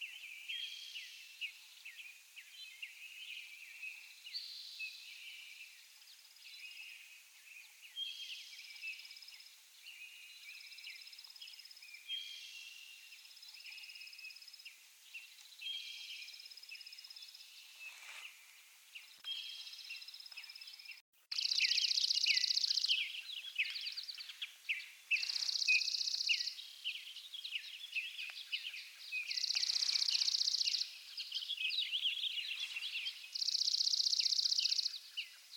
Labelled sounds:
Western Bluebird (Sialia mexicana)
- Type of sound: dawn calling